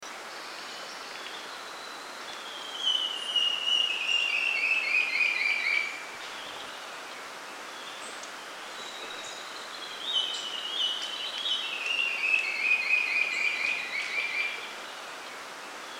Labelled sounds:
Brown-billed Scythebill (Campylorhamphus pusillus)
- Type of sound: song
- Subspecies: borealis
- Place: Savegre Mountain Lodge, Savegre Valley, San José, Costa Rica
- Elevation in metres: 2500
- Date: 2016-12-15 11:00
- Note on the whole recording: Probably same bird as XC411704